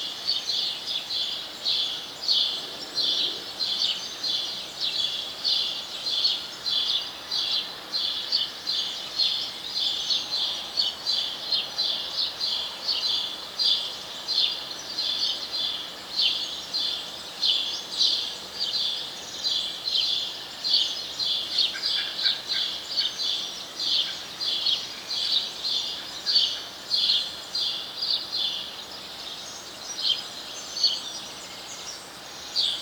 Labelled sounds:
House Sparrow (Passer domesticus)
- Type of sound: call